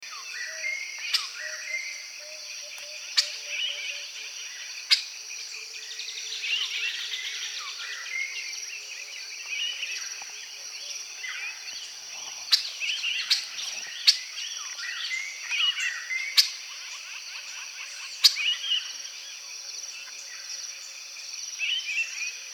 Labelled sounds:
Holub's Golden Weaver (Ploceus xanthops)
- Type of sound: call
- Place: Dzalamyama - s of lodge nr dambo, Central Region, Malawi
- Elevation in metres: 1200
- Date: 2015-12-12 06:43